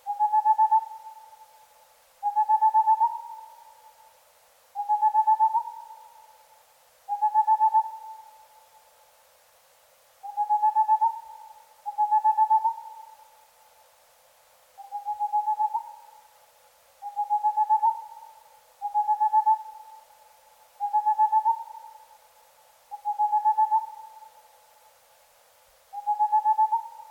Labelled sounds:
Boreal Owl (Aegolius funereus)
- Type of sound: song